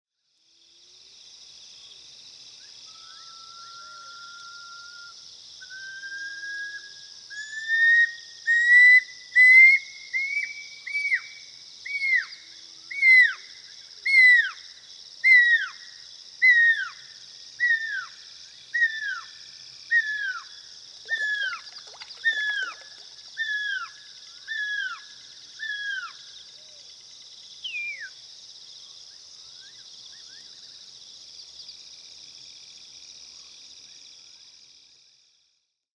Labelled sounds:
Pearl-spotted Owlet (Glaucidium perlatum)
- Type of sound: song
- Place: Manyeleti Game Reserve, South Africa
- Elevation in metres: 360
- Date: 2023-08-30 19:30